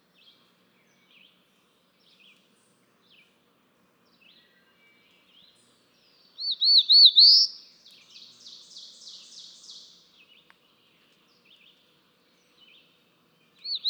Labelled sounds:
Black-throated Blue Warbler (Setophaga caerulescens)
- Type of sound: song